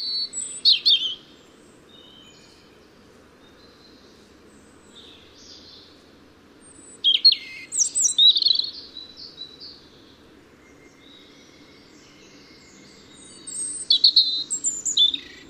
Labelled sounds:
European Robin (Erithacus rubecula)
- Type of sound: song